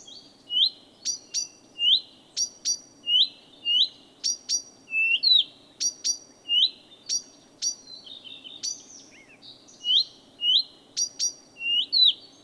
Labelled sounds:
Blyth's Reed Warbler (Acrocephalus dumetorum)